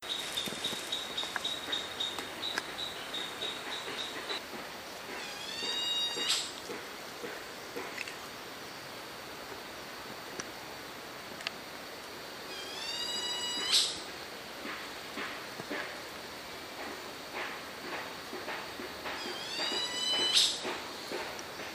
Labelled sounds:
White-throated Woodcreeper (Xiphocolaptes albicollis)
- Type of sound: call, song
- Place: Caraguatatuba, Caraguatatuba, São Paulo, Brazil
- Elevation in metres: 90
- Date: 2015-03-05 08:00
- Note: shorter song - no filtering, near border of secondary forest, 5m from the ground